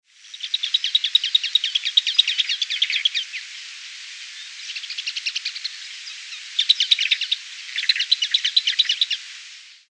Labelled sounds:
Dusky-tailed Canastero (Pseudasthenes humicola)
- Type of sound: song
- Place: Mahuida, Region Metropolitana, Chile
- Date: 2006-09-24